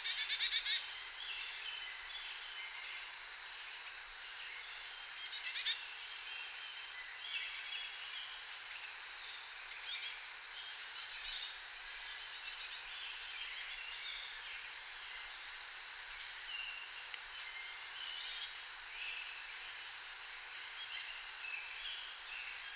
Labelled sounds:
Carolina Chickadee (Poecile carolinensis)
- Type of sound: begging call